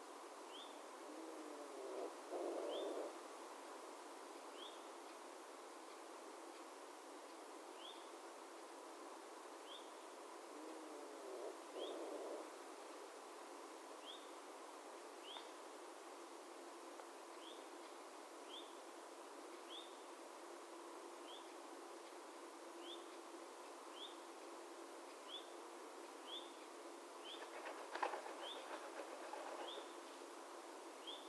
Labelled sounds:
Common Wood Pigeon (Columba palumbus)
- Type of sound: song